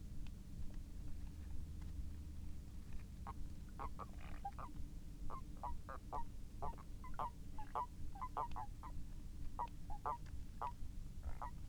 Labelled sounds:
Common Toad (Bufo bufo)
- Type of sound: advertisement call